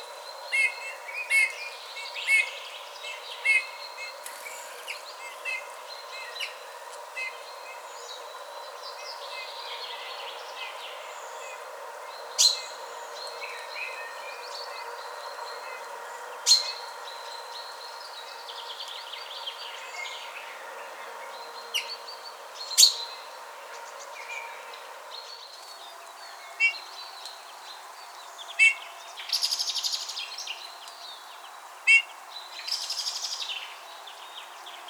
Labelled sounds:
Eurasian Bullfinch (Pyrrhula pyrrhula)
- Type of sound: call